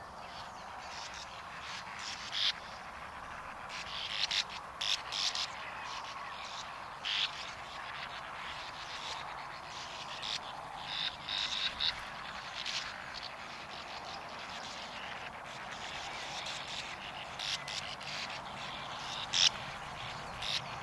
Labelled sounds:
Sand Martin (Riparia riparia)